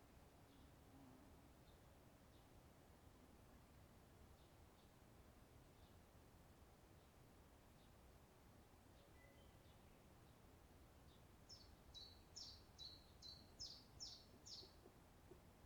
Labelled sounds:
Common Chiffchaff (Phylloscopus collybita)